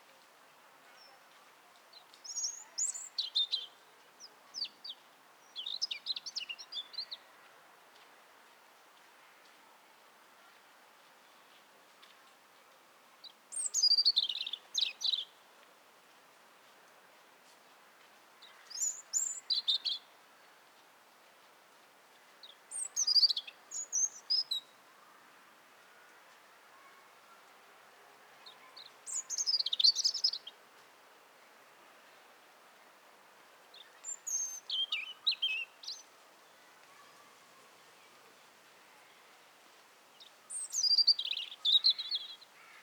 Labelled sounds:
European Robin (Erithacus rubecula)
- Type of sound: song